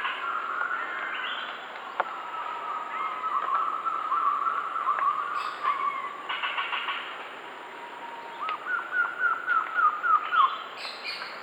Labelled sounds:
Diard's Trogon (Harpactes diardii)
- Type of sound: song